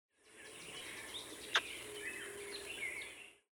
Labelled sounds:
Groove-billed Ani (Crotophaga sulcirostris)
- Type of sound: flight call
- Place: Santa Ana National Wildlife Refuge, Texas, United States
- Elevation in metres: 30
- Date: 2011-06-24 10:27